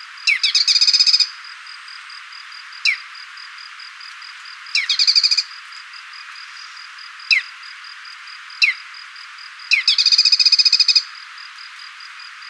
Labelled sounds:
Dark-necked Tailorbird (Orthotomus atrogularis)